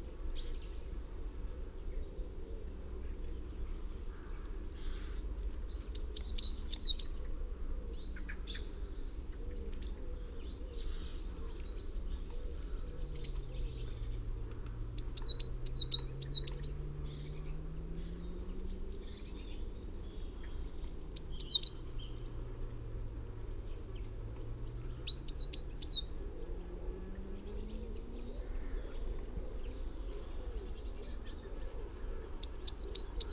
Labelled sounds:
Coal Tit (Periparus ater)